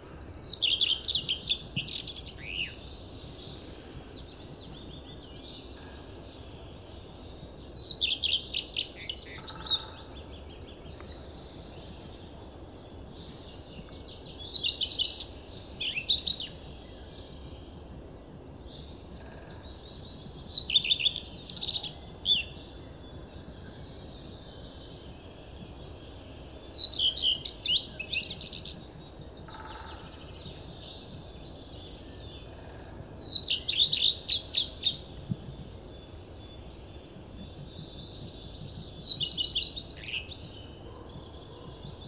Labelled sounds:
Common Redstart (Phoenicurus phoenicurus)
- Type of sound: song